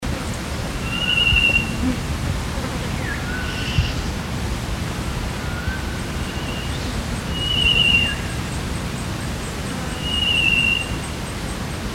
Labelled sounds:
White-capped Monarch (Monarcha richardsii)
- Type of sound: song
- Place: 2 km N Gizo, Ghizo, Western Province, Solomon Islands
- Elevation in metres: 150
- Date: 2006-12-19 09:30
- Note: Tape ref. A 471-473